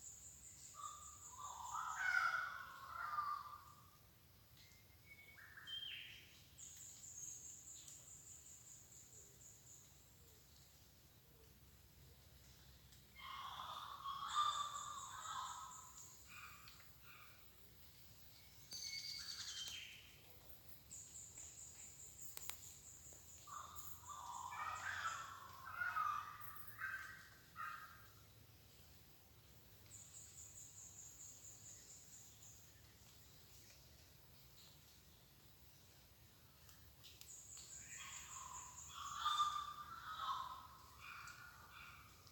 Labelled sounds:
Orange-footed Scrubfowl (Megapodius reinwardt)
- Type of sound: call
- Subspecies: castanonotus
- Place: Black Mountain Road, Kuranda, Australia
- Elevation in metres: 340
- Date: 2019-12-27 07:08